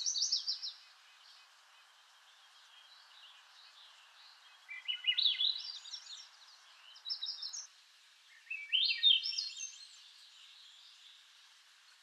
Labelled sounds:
Swainson's Thrush (Catharus ustulatus)
- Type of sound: song